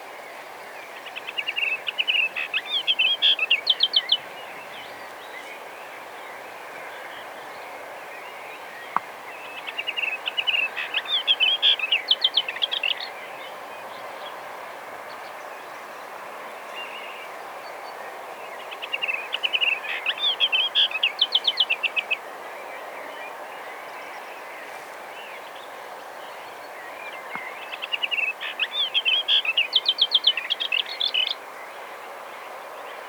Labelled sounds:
Booted Warbler (Iduna caligata)
- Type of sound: song